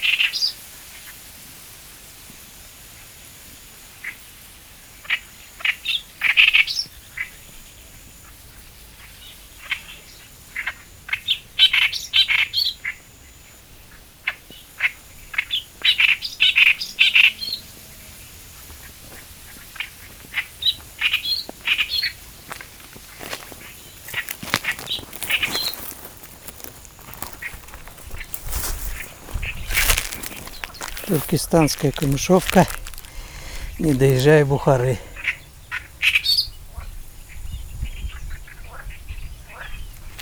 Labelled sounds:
Clamorous Reed Warbler (Acrocephalus stentoreus)
- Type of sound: song